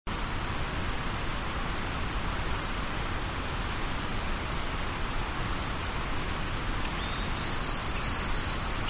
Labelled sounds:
Barred Becard (Pachyramphus versicolor)
- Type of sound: song
- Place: La Libertad, Cañar, Ecuador
- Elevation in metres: 3000
- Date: 2002-08-09 10:30